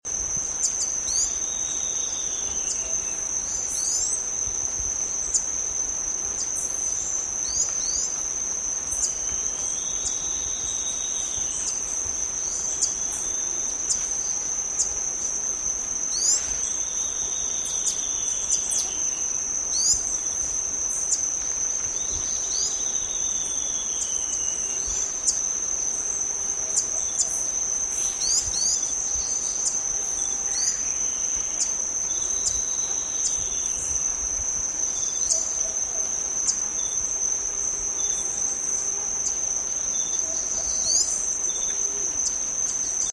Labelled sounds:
Grey-and-gold Tanager (Poecilostreptus palmeri)
- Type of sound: call
- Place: cloud forest at Pirre Camp, Cerro Pirre, Darien, Panama
- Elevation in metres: 1300
- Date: 2009-06-25 13:00